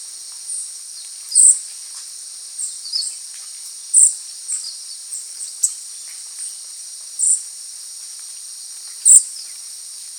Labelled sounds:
Orange-bellied Flowerpecker (Dicaeum trigonostigma)